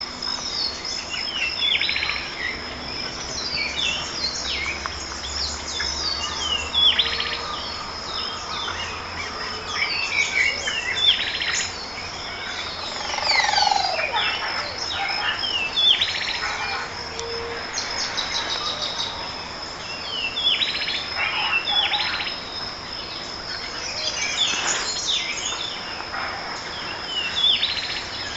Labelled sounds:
Rufous-breasted Wren (Pheugopedius rutilus)
- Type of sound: song
- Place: Bolívar, Barinas, Venezuela
- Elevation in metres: 800
- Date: 2011-03-02 08:30